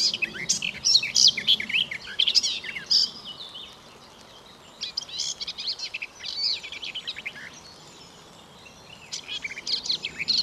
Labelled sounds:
Garden Warbler (Sylvia borin)